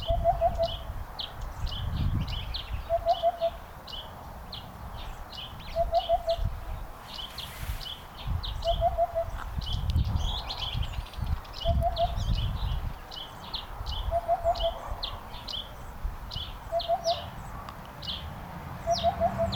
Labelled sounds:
African Hoopoe (Upupa africana)
- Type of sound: call